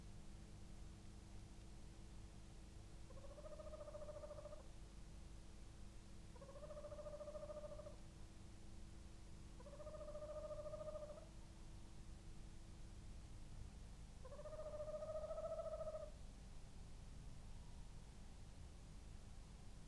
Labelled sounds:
Tawny Owl (Strix aluco)
- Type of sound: call
- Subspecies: aluco
- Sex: female, male
- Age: adult
- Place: Ryedale District, near Helperthorpe), North Yorkshire, England, United Kingdom
- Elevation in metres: 70
- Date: 2020-05-10 00:50
- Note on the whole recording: Tawny owl calls ... xlr mics in a SASS on tripod to Zoom H5 ... not filtered ... background noise ... taken from extended recording